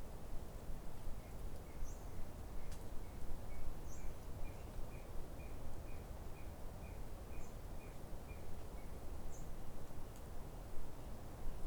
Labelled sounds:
Chatham Snipe (Coenocorypha pusilla)